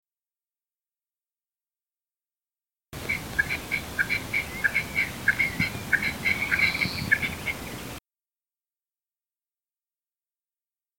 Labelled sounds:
Red-legged Partridge (Alectoris rufa)
- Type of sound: song
- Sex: male
- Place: Almargem (near Tavira), Tavira, Faro, Portugal
- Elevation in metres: 10
- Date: 2018-05-30 11:58